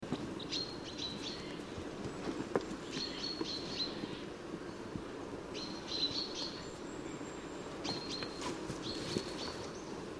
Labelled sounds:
Common Chaffinch (Fringilla coelebs)
- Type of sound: call
- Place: Brénod, Ain, Auvergne-Rhône-Alpes, France
- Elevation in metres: 950
- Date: 2018-10-13 10:30
- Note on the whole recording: Deux pinsons qui se contactent